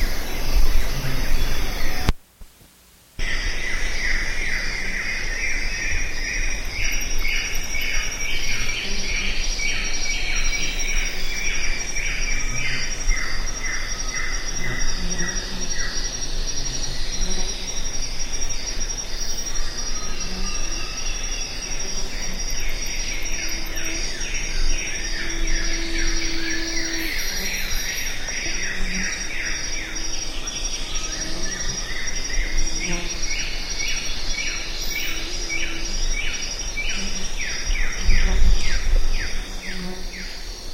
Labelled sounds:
Olive Tanager (Chlorothraupis frenata)
- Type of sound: dawn song